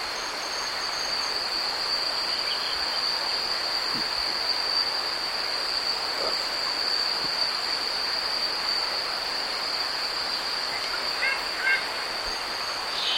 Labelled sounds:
White-bellied Sea Eagle (Haliaeetus leucogaster)
- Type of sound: call